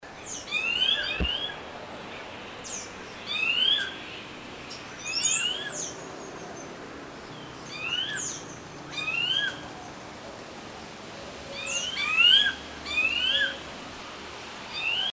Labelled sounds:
Clay-colored Thrush (Turdus grayi)
- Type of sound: call
- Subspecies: casius
- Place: Hotel Bougainvillea, San Jose, Costa Rica
- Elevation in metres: 1500
- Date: 2012-06-28